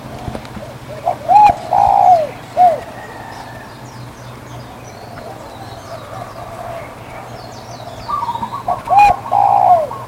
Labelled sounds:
Spotted Dove (Spilopelia chinensis)
- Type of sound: song
- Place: Kaneohe, Honolulu County, Hawaii, United States
- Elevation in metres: 30
- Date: 2014-11-28 06:30